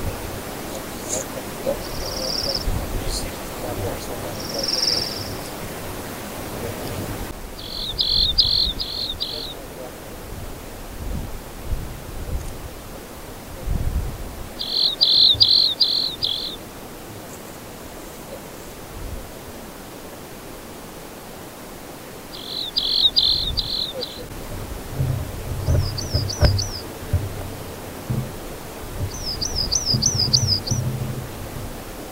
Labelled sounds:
Rock Wren (Salpinctes obsoletus)
- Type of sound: song